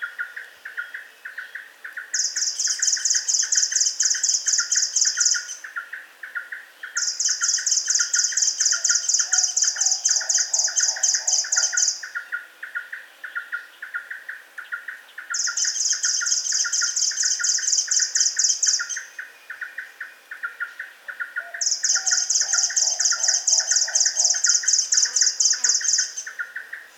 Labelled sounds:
Chapin's Apalis (Apalis chapini)
- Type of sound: song